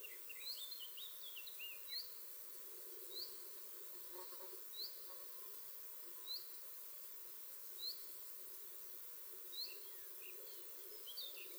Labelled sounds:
Common Chiffchaff (Phylloscopus collybita)